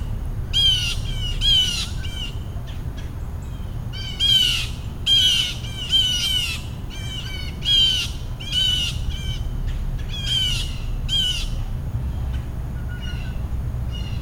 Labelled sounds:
Blue Jay (Cyanocitta cristata)
- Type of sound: song